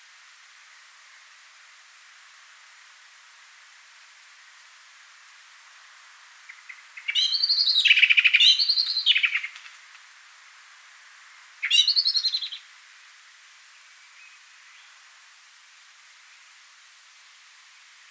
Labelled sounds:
Common Blackbird (Turdus merula)
- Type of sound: alarm call
- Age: adult
- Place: Great Britain (near Ipswich), Suffolk, England, United Kingdom
- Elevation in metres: 30
- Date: 2021-03-21 02:30
- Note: Nocturnal recording